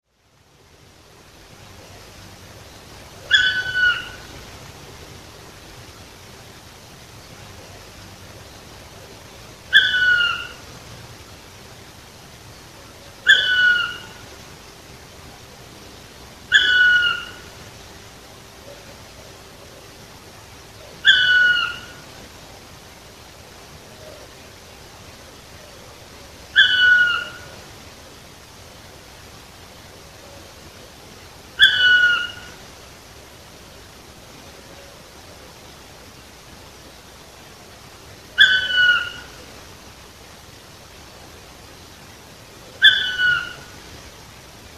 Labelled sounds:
Black Woodpecker (Dryocopus martius)
- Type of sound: call, flight call
- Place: Borovata gora, Strelcha, Pazardzhik Province, Bulgaria
- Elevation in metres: 480
- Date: 2016-02-15 16:23